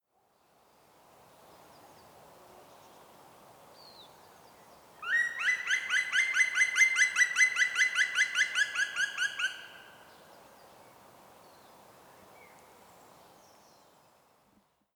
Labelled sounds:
Black Woodpecker (Dryocopus martius)
- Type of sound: song
- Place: ROD Browarnik (near Tychy), Tychy, śląskie, Poland
- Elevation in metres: 260
- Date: 2021-02-28 11:00